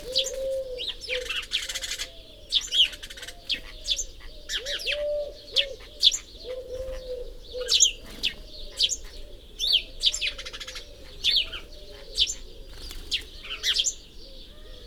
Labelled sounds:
Eurasian Tree Sparrow (Passer montanus)
- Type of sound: call
- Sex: female, male
- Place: Ryedale District (near Helperthorpe), North Yorkshire, England, United Kingdom
- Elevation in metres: 80
- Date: 2012-07-28 05:35
- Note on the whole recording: Tree sparrow call soundscape ... not filtered ... parabolic